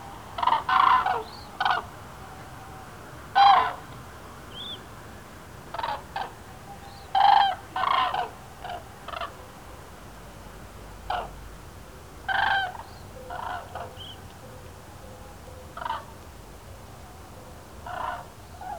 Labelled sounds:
Common Crane (Grus grus)
- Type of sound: nocturnal flight call